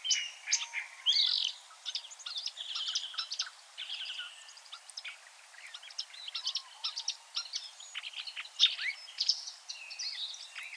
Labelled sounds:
Marsh Warbler (Acrocephalus palustris)
- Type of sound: song